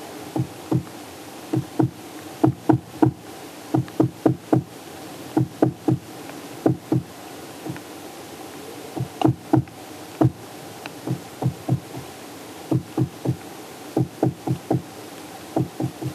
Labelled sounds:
Black Woodpecker (Dryocopus martius)
- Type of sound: drumming